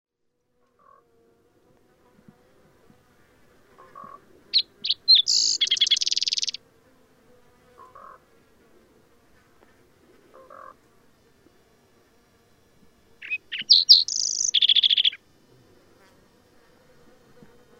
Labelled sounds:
Green-tailed Towhee (Pipilo chlorurus)
- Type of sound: song
- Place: Deseret Land and Livestock Ranch, Rich County, Utah, United States
- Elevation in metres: 2100
- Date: 2013-06-01 11:00
- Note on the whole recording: Bird singing in scrub and bushes on a ridge (Bull Nelson). Warm and calm day. Recording equipment: Telinga Pro 7 Dat mic, sound devices 702. Thanks to the Fenimores for taking me there!